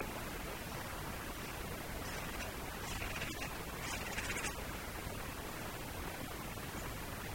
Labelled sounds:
Guayaquil Woodpecker (Campephilus gayaquilensis)
- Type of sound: call
- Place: Ecuador Mindo, Pichincha, Ecuador
- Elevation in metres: 1200